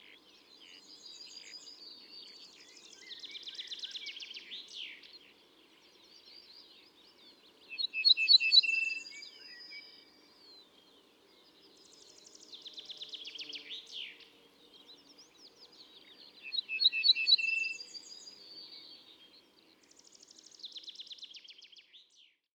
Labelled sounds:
Ortolan Bunting (Emberiza hortulana)
- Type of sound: song